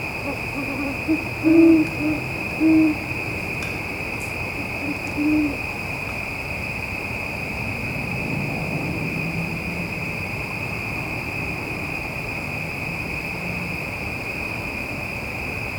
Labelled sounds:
Great Horned Owl (Bubo virginianus)
- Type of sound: call